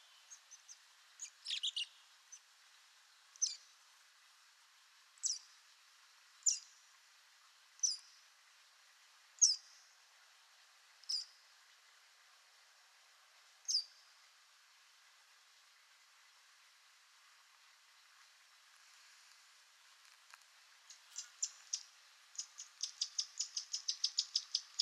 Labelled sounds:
Verdin (Auriparus flaviceps)